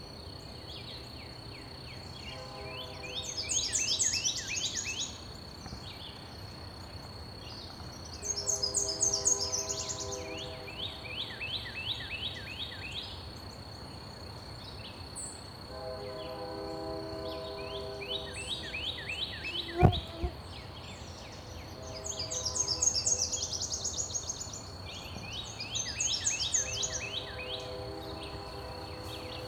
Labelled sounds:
Nashville Warbler (Leiothlypis ruficapilla)
- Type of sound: song
- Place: 10 (near Shreveport), Bossier Parish, Louisiana, United States
- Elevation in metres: 50
- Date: 2014-04-20 08:50
- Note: Fol XC216912